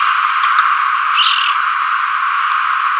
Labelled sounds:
Virginia Rail (Rallus limicola)
- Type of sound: nocturnal flight call
- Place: Wilson & Kenmore (near Shorewood), Milwaukee County, Wisconsin, United States
- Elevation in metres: 200
- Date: 2021-04-05 22:30
- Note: Kicker-esque call over suburban Milwaukee